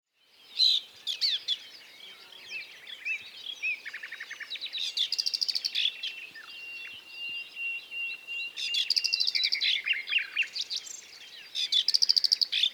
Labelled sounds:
Common Whitethroat (Curruca communis)
- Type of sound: aberrant, song
- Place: Darkesh, Maneh Va Samalqan, North Khorasan Province, Iran
- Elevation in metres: 1200
- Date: 2022-04-29 08:25
- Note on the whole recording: Same bird as XC743503 and XC743507. High-pass filtered. sd702 + me66